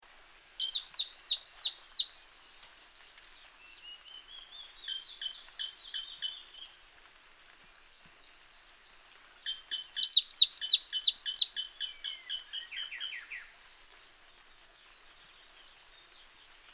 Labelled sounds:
Black-throated Antbird (Myrmophylax atrothorax)
- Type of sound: song
- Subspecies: atrothorax
- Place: Mitu, Vaupes, Colombia
- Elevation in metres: 190
- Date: 2011-06-08 06:30